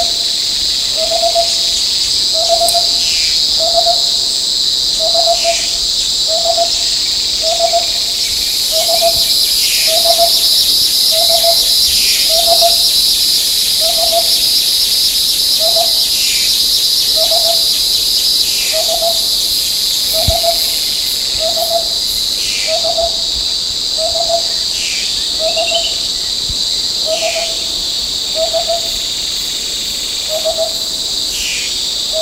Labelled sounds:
Golden-whiskered Barbet (Psilopogon chrysopogon)
- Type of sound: song